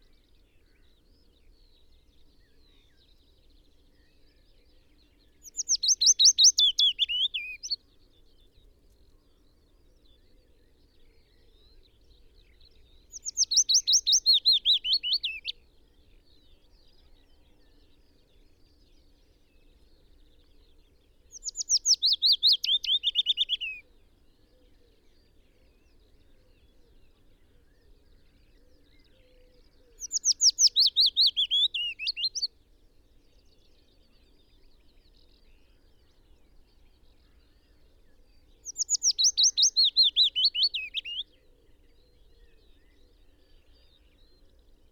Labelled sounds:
Willow Warbler (Phylloscopus trochilus)
- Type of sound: song